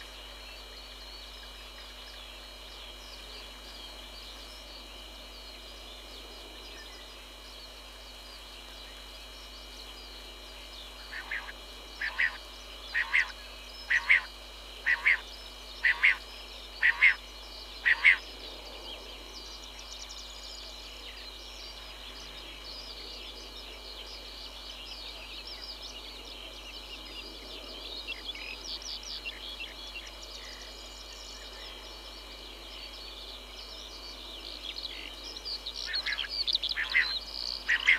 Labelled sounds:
Common Quail (Coturnix coturnix)
- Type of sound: song